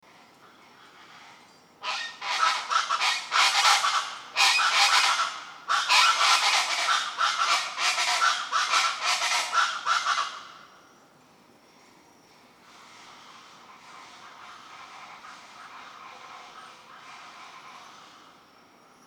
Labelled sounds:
Colombian Chachalaca (Ortalis columbiana)
- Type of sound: call
- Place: Zanjón del Burro, Cali, Valle del Cauca, Colombia
- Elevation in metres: 950
- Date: 2018-09-04 05:30